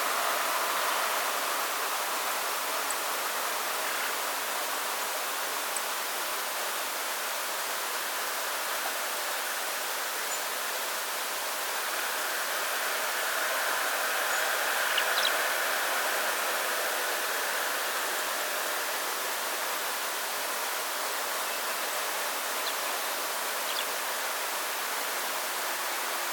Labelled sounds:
Eurasian Skylark (Alauda arvensis)
- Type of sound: nocturnal flight call